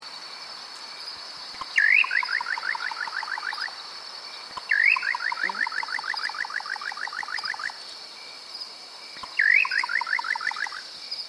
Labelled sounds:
Little Nightjar (Setopagis parvula)
- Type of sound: song
- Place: Campo Mourao, Paraná., Brazil
- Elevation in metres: 600
- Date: 2013-10-15 22:30